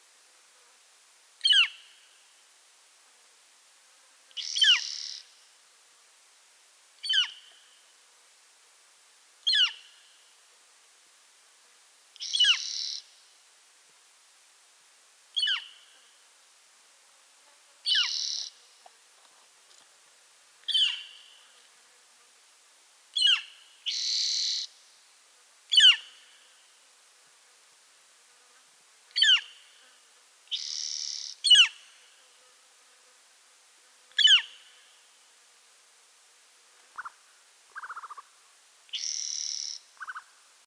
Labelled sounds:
Spotted Towhee (Pipilo maculatus)
- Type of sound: song